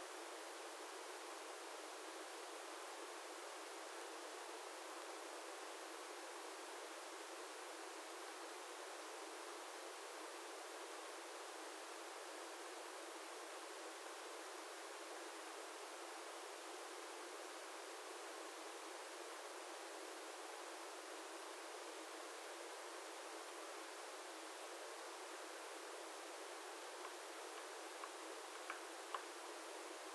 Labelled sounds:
Great Spotted Woodpecker (Dendrocopos major)